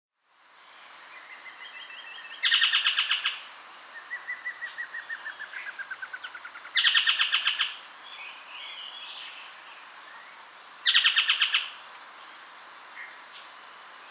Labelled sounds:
Chiriqui Foliage-gleaner (Automolus exsertus)